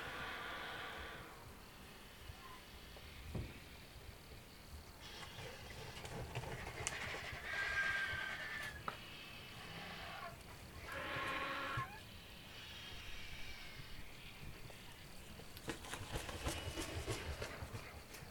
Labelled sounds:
Griffon Vulture (Gyps fulvus)
- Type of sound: call